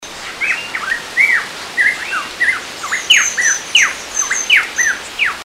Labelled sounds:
Rufous-backed Wren (Campylorhynchus capistratus)
- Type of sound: song
- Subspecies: capistratus
- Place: Hotel Bougainvillea, San Jose, Costa Rica
- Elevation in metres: 1200
- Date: 2012-06-28